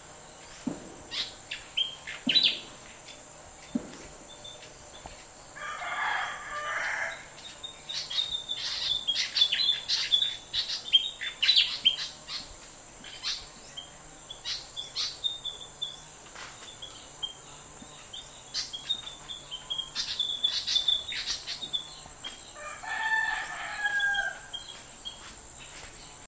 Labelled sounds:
Philippine Pied Fantail (Rhipidura nigritorquis)